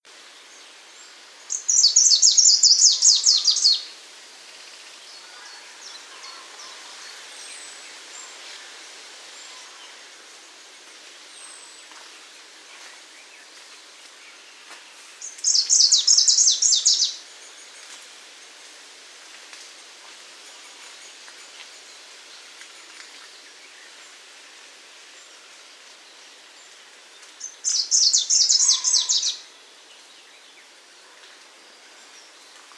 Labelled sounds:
Greenish Warbler (Phylloscopus trochiloides)
- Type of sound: song
- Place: De Cocksdorp, Texel, Netherlands
- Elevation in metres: 0
- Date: 2015-05-29 10:00
- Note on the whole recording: Compilation of two song sessions. Vagrant in small wood with ash, willow etc